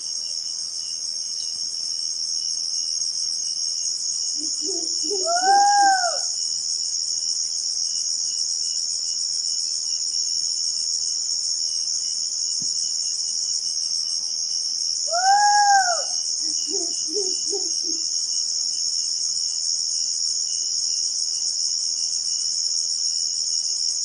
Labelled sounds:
Mottled Owl (Strix virgata)